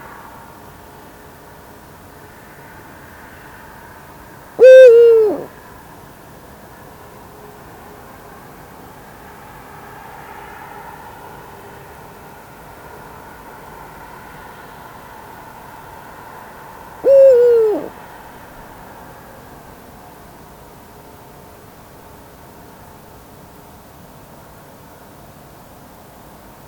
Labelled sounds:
Eurasian Eagle-Owl (Bubo bubo)
- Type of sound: song